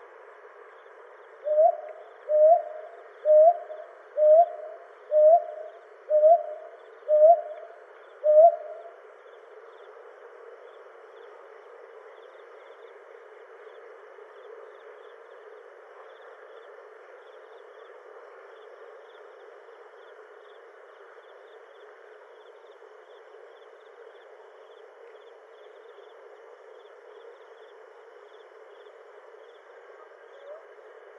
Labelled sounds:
Hume's Hawk-Owl (Ninox obscura)
- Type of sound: song